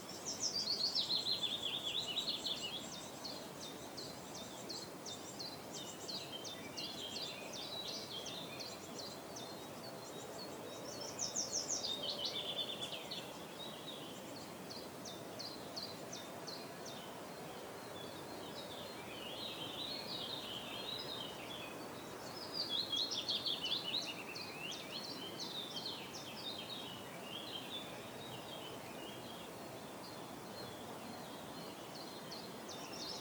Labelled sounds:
Willow Warbler (Phylloscopus trochilus)
- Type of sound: song